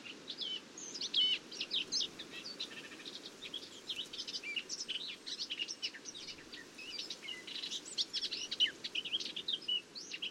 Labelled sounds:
Eurasian Blackcap (Sylvia atricapilla)
- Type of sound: song